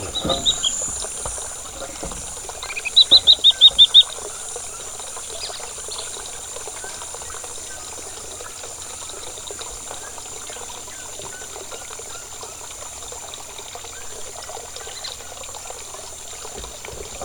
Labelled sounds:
Masked Gnatcatcher (Polioptila dumicola)
- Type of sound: call, song
- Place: Brazil South of Pocone, Mato Grosso, Brazil
- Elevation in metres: 120
- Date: 1993-11-16